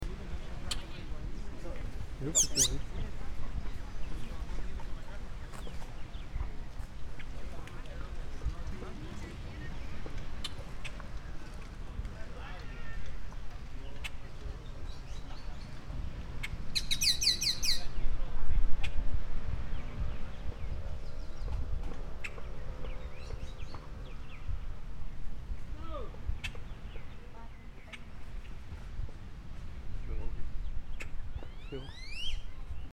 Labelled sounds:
Carib Grackle (Quiscalus lugubris)
- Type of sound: call?
- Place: Los Flamencos, Guajira, Colombia
- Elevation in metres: 0
- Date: 2008-02-03 09:40
- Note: Love 'em, grackles